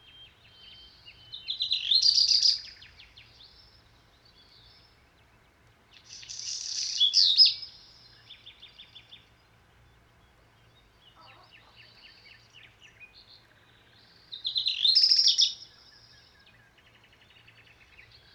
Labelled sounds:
Black Redstart (Phoenicurus ochruros)
- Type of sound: song